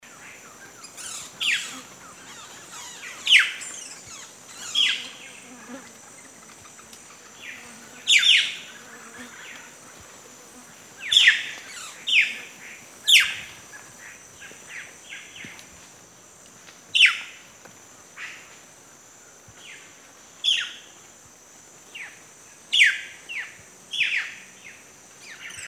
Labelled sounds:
Red-rumped Cacique (Cacicus haemorrhous)
- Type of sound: call
- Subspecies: haemorrhous
- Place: Estrada do Portão, Parque Nacional do Viruá, Caracaraí, Roraima, Brazil
- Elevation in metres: 90
- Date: 2012-11-06 17:00